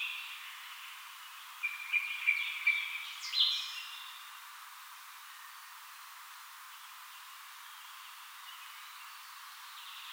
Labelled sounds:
Song Thrush (Turdus philomelos)